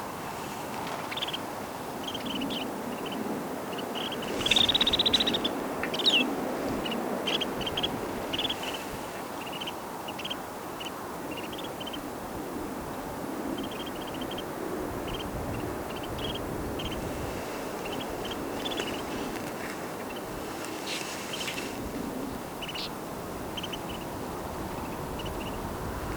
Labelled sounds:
Snow Bunting (Plectrophenax nivalis)
- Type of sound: call
- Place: Oye-Plage, Pas-de-Calais, Hauts-de-France, France
- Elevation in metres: 0
- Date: 2019-11-16 09:00